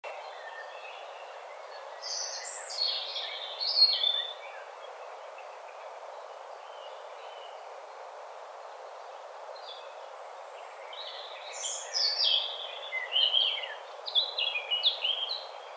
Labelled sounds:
European Robin (Erithacus rubecula)
- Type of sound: song
- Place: Augsburg, Hugenotten Weg -7brusta.nihol, Germany
- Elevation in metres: 500
- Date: 2016-06-06 11:00
- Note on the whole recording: in mixed forest -- sound was trapped -{habi II}